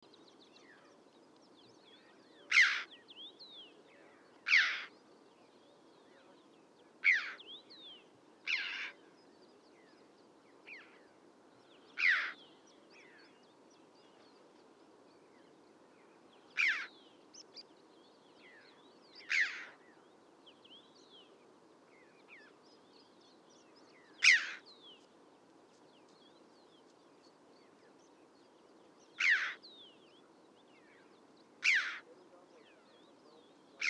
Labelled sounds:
Red-billed Chough (Pyrrhocorax pyrrhocorax)
- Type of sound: flight call
- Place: Mtskheta-Mtianeti, Georgia
- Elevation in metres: 1900
- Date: 2009-05-30 09:00